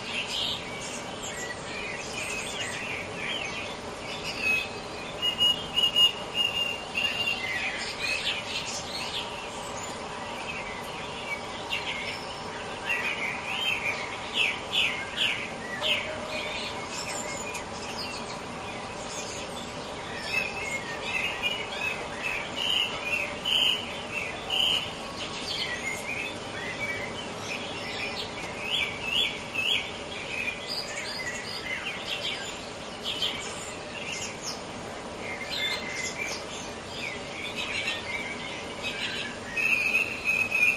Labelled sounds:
Song Thrush (Turdus philomelos)
- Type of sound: song